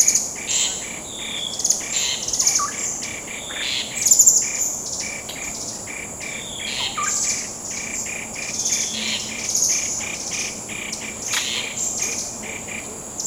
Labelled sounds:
Olive-winged Bulbul (Pycnonotus plumosus)
- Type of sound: call